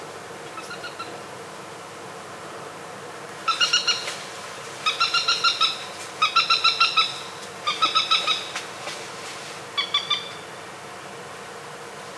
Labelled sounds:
Common Moorhen (Gallinula chloropus)
- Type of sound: nocturnal flight call
- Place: Montpellier, Hérault, Occitanie, France
- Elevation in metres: 40
- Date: 2023-05-24 01:48